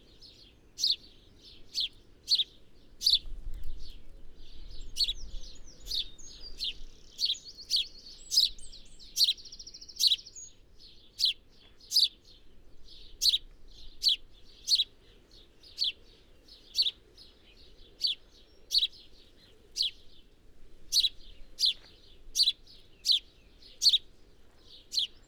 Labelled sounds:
House Sparrow (Passer domesticus)
- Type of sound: song